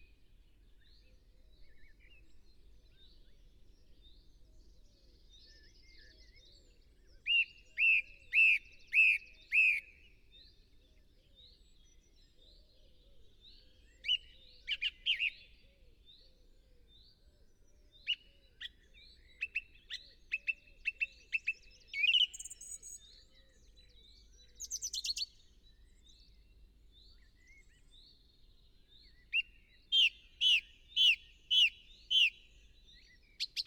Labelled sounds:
Song Thrush (Turdus philomelos)
- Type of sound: song